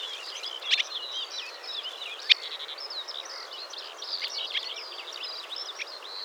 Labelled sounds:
Common Whitethroat (Curruca communis)
- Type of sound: call
- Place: Davron, Yvelines, Île-de-France, France
- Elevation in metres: 110
- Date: 2020-04-18 07:00